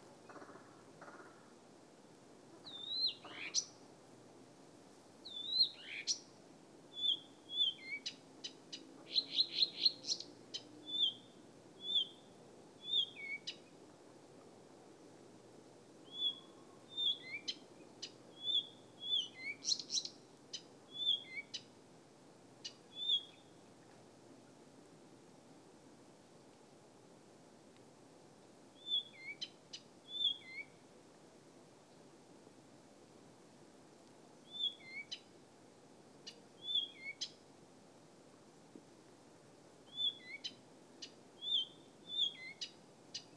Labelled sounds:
Blyth's Reed Warbler (Acrocephalus dumetorum)
- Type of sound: song